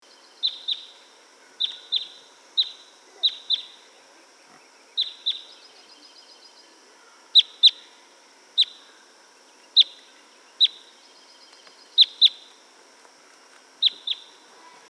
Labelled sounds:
Red Crossbill (Loxia curvirostra)
- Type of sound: call
- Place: Blue Bell Campground, Custer State Park, South Dakota, United States
- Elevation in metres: 1500
- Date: 2015-06-23 11:30
- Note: Calling from high in ponderosa pine inside the campground. Filtered lightly below 1kHz